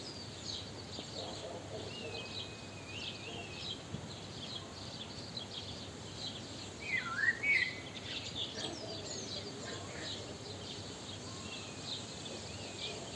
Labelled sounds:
Red Kite (Milvus milvus)
- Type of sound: call
- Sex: male
- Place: Cuenca Alta del Manzanares (near Soto del Real), Madrid, Comunidad de Madrid, Spain
- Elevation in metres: 950
- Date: 2020-05-08 15:24